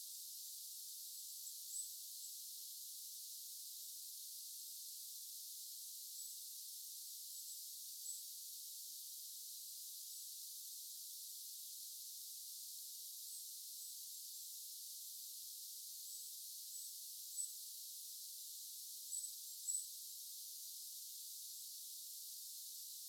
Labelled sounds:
Goldcrest (Regulus regulus)